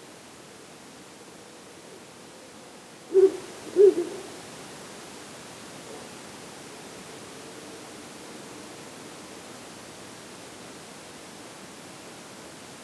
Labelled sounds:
Ural Owl (Strix uralensis)